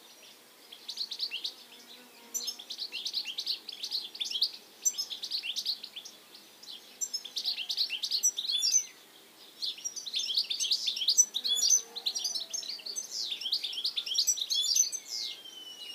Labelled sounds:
European Goldfinch (Carduelis carduelis)
- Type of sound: song
- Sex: male
- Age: adult
- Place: Tierra de Barros (near Hornachos), Badajoz, Extremadura, Spain
- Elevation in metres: 550
- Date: 2020-05-03 07:30
- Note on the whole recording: High-pass 1000hz Normalized -6db Sound-trapped